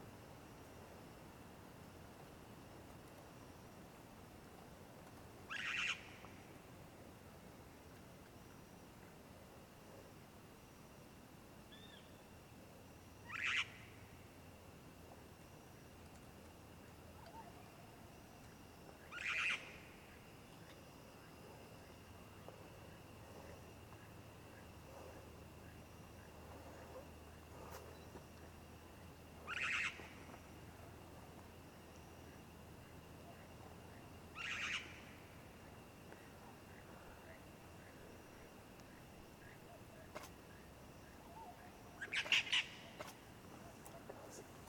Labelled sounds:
White-fronted Amazon (Amazona albifrons)
- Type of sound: call